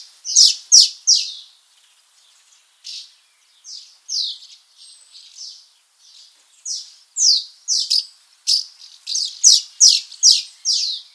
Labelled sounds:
Common House Martin (Delichon urbicum)